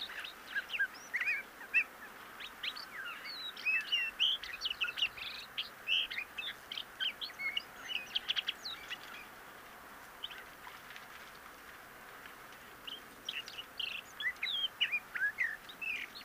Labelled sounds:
Sage Thrasher (Oreoscoptes montanus)
- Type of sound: song